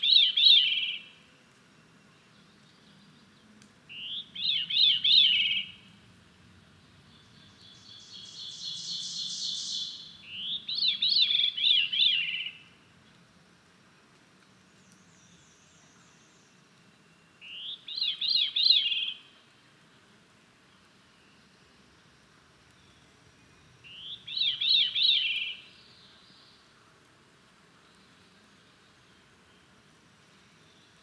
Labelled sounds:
Veery (Catharus fuscescens)